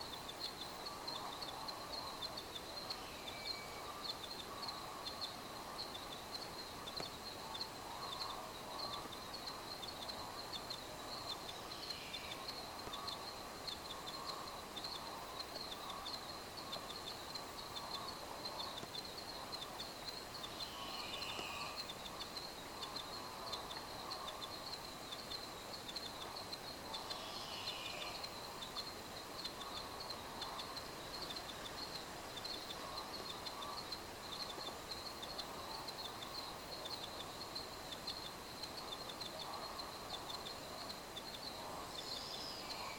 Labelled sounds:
Lesser Sooty Owl (Tyto multipunctata)
- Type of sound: call
- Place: 218 Old Boonjie Road, Topaz, Tablelands Regional, Queensland, Australia
- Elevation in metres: 800
- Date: 2020-11-24 04:30